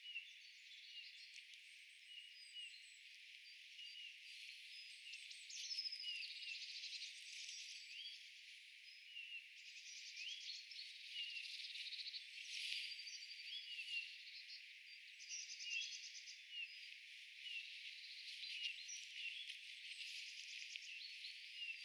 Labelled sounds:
Eurasian Bullfinch (Pyrrhula pyrrhula)
- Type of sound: call
- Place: Leusden, Leusden, Utrecht, Netherlands
- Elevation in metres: 50
- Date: 2019-02-15 08:44
- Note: Audio: Olympus LS-12 Edit: Audacity: High-Pass Filter